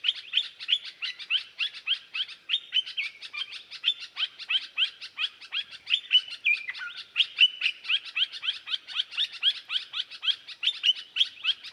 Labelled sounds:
Dark-capped Bulbul (Pycnonotus tricolor)
- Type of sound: call